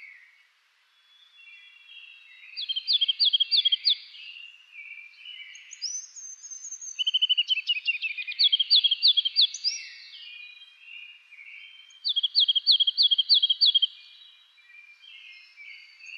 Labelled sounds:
Ruby-crowned Kinglet (Corthylio calendula)
- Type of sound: song